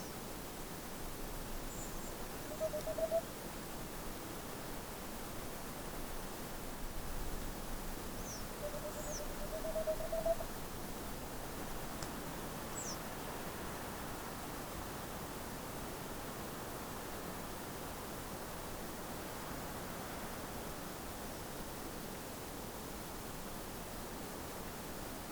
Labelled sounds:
Boreal Owl (Aegolius funereus)